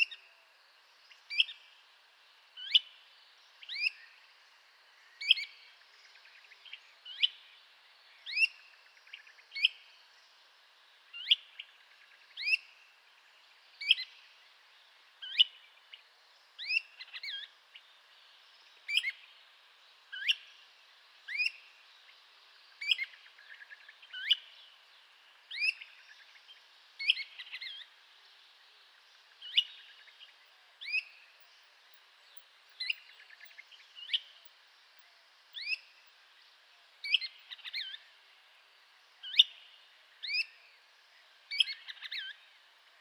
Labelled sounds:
Nutting's Flycatcher (Myiarchus nuttingi)
- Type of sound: dawn song